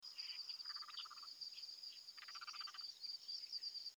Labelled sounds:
Intermediate Egret (Ardea intermedia)
- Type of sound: call
- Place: Chong Ming Dong Tan NR, China
- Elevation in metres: 0
- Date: 2019-09-03 6:36